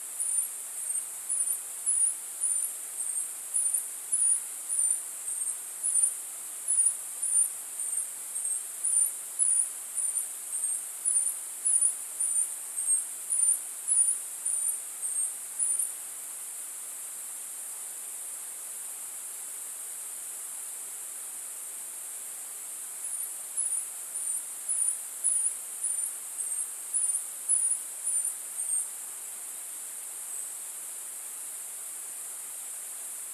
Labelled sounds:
Olive-striped Flycatcher (Mionectes olivaceus)